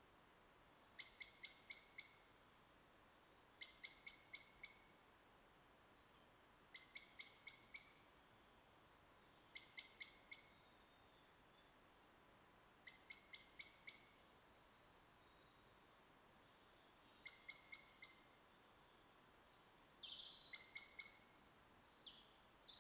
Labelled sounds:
Common Blackbird (Turdus merula)
- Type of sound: call